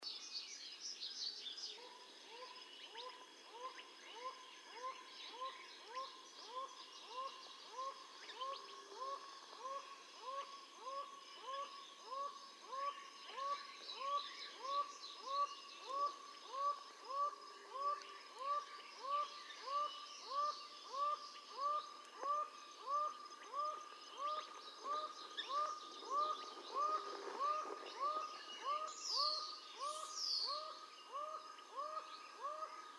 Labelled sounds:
Laughing Falcon (Herpetotheres cachinnans)
- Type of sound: song
- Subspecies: cachinnans
- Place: Minas Nuevas, Álamos, Sonora, Mexico
- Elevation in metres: 400
- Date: 2018-07-26 05:29